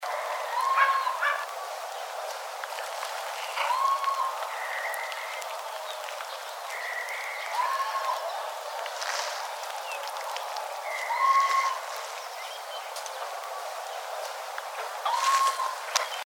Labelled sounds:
Little Owl (Athene noctua)
- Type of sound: song
- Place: PN Ujscie Warty, lubuskie, Poland
- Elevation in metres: 20
- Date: 2020-02-28 10:00